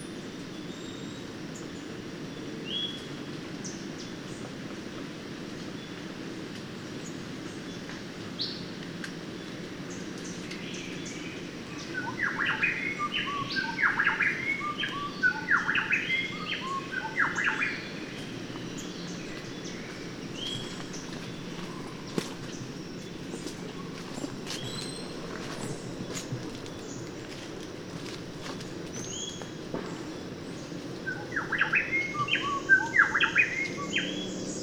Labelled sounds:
Whiskered Wren (Pheugopedius mystacalis)
- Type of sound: song